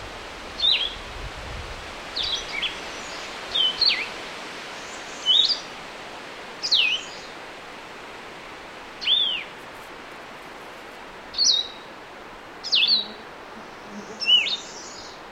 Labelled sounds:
Blue-headed Vireo (Vireo solitarius)
- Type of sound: song